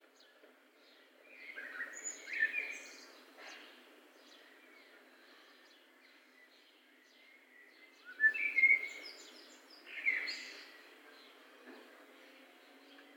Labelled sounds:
Common Blackbird (Turdus merula)
- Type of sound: song
- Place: Bobingen / Schwettinger -in Bayern, Germany
- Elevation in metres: 516
- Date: 2021-05-13